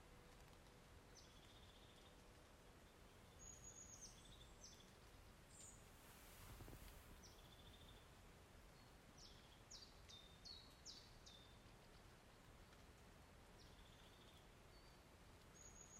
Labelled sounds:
Common Chiffchaff (Phylloscopus collybita)
- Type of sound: song